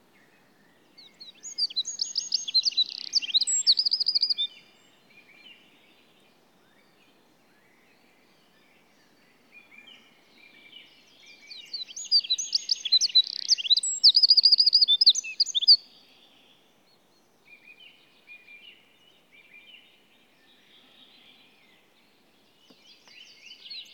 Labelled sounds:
Eurasian Wren (Troglodytes troglodytes)
- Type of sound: song
- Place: Boasjön, Västerås, Sweden
- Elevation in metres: 10
- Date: 2015-05-09 06:11